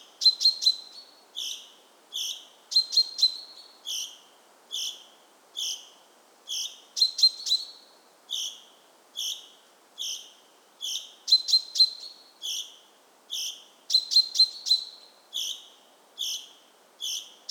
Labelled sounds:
Common Chaffinch (Fringilla coelebs)